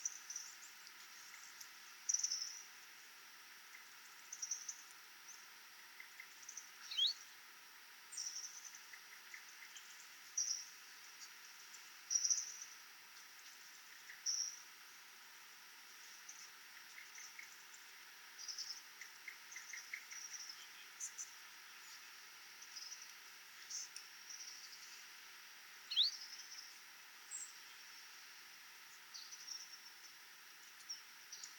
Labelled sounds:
Common Rosefinch (Carpodacus erythrinus)